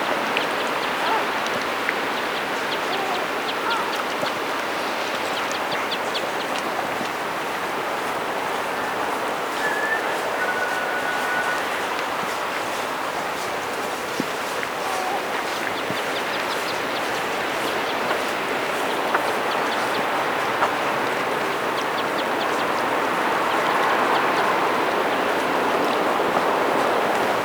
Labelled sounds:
Greater Scaup (Aythya marila)
- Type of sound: alarm call, begging call
- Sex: female
- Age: juvenile
- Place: Reykjavík, Capital Region, Iceland
- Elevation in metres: 0
- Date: 2018-07-13 16:00